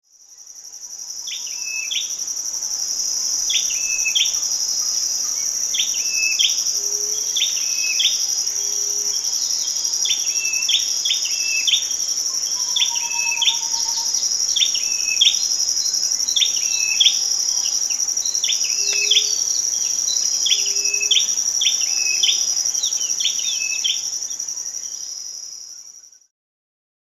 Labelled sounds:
Ashy Tailorbird (Orthotomus ruficeps)
- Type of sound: song
- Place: SAFE project, Sabah, Borneo, Malaysia
- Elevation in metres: 400